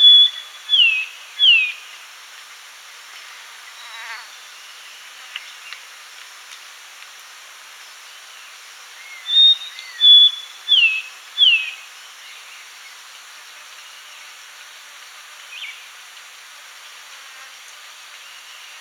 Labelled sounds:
Black-winged Cuckooshrike (Lalage melaschistos)
- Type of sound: song